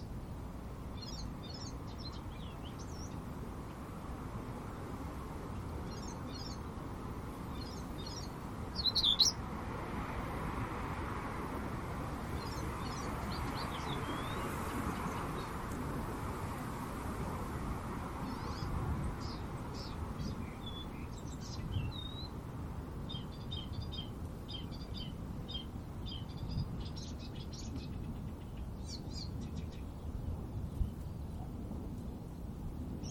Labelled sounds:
Icterine Warbler (Hippolais icterina)
- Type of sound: song